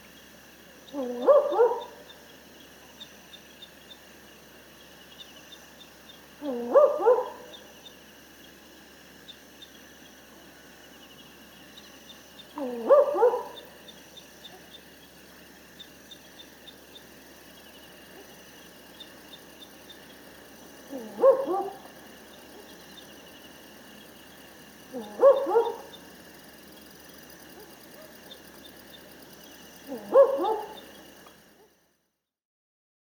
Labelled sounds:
Barking Owl (Ninox connivens)
- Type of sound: song